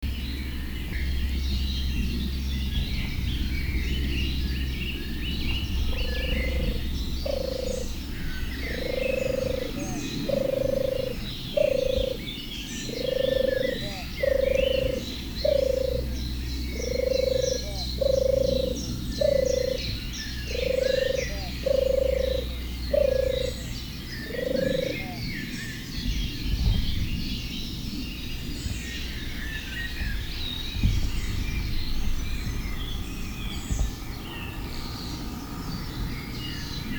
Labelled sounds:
European Turtle Dove (Streptopelia turtur)
- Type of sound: song
- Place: Éméville, Oise, Picardy, France
- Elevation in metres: 240
- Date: 1993-05-27 10:00